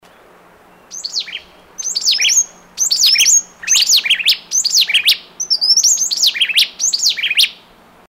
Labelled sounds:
Cabanis's Wren (Cantorchilus modestus)
- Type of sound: song
- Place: La Laguna Lodge, Lake Atitlan, Guatemala
- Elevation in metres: 1200
- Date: 2013-03-09 08:00
- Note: Two birds below us in dry forest habitat down slope